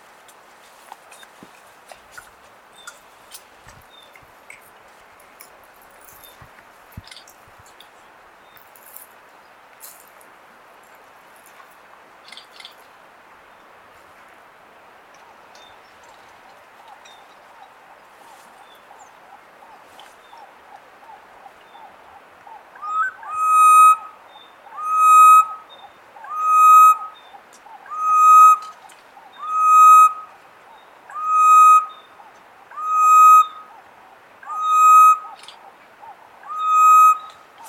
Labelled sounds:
Grey-headed Bushshrike (Malaconotus blanchoti)
- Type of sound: song